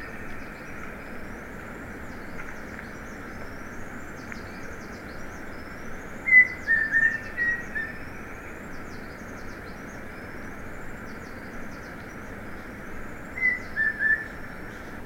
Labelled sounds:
Bay Antpitta (Grallaria capitalis)
- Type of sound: song